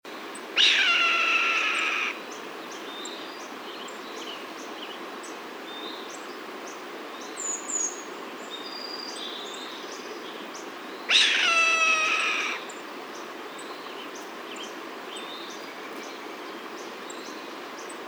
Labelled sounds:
Red-tailed Hawk (Buteo jamaicensis)
- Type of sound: call
- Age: adult
- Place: Perazzo Meadows, Sierra County, California, United States
- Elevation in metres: 2000
- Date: 2020-07-14 08:40